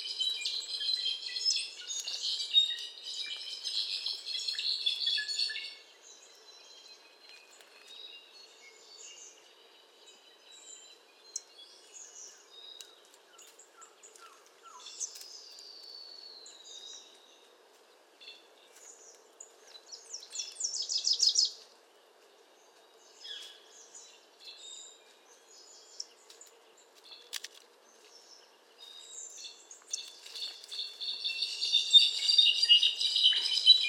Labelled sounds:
Brown-backed Solitaire (Myadestes occidentalis)
- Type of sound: song